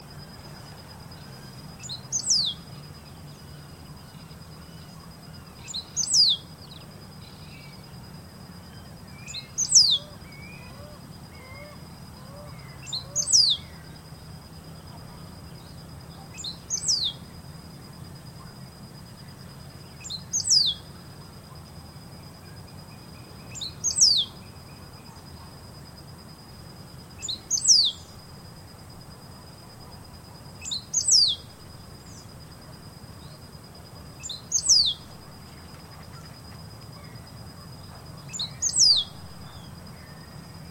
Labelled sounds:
Pampa Finch (Embernagra platensis)
- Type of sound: song
- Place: Campos Verdes, Laguna, Santa Catarina, Santa Catarina, Brazil
- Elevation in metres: 0
- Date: 2013-09-29 13:30